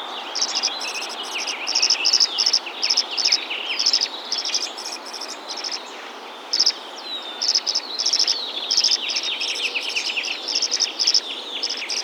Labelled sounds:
Tree Swallow (Tachycineta bicolor)
- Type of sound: song